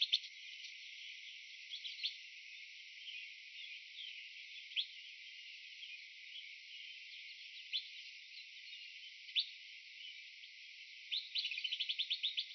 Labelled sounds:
Western Kingbird (Tyrannus verticalis)
- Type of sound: call
- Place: Shamrock, Wheeler County, Texas, United States
- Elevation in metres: 700
- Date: 2018-04-28 07:00
- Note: Recording filtered and cropped Bird calling from heavy tree canopy in a small-town urban setting Western Kingbird?